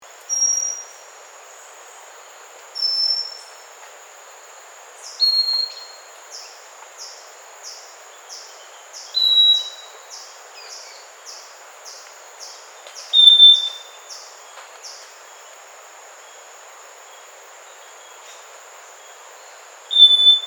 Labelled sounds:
Southern Nightingale-Wren (Microcerculus marginatus)
- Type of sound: song
- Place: Rio Silanche, Pedro Vicente Maldonado, Pichincha, Ecuador
- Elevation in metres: 400
- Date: 2008-01-14 07:50